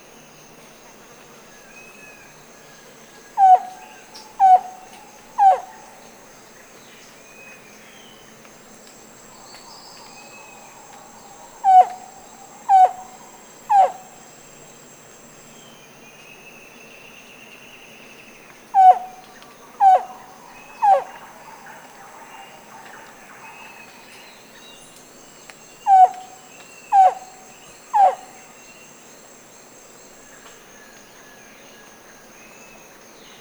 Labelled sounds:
Amazonian Antpitta (Hylopezus berlepschi)
- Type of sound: canto